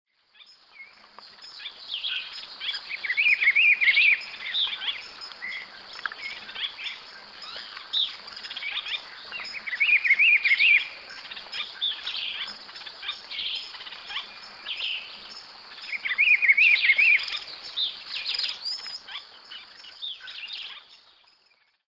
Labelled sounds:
Rufous-browed Peppershrike (Cyclarhis gujanensis)
- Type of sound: song
- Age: juvenile
- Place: APA Capivari Monos, São Paulo, SP, Brazil
- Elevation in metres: 700
- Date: 2009-10-01 06:30